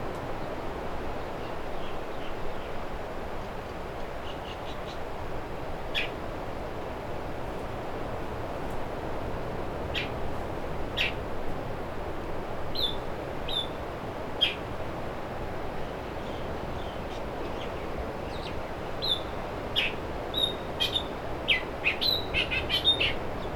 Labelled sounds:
Cook Reed Warbler (Acrocephalus kerearako)
- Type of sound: song